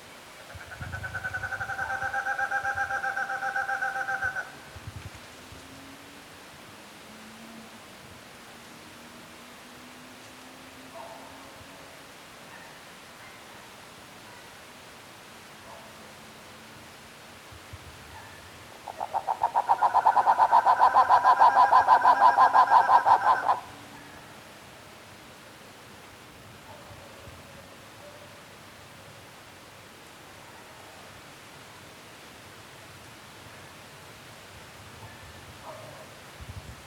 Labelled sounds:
Long-tufted Screech Owl (Megascops sanctaecatarinae)
- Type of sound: song